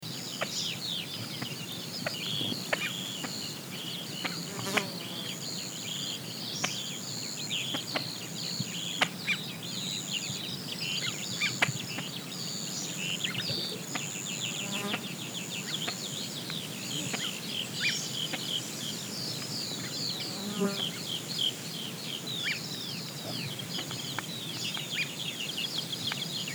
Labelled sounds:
Great Crested Grebe (Podiceps cristatus)
- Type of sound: call
- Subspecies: cristatus
- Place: Fujin Hei Yupao National Wetlands Park, Heilongjiang, China
- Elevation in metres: 60
- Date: 2012-07-04 07:15
- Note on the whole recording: This bird was in a wide drainage canal, separated from its mate and chicks - they were further up the canal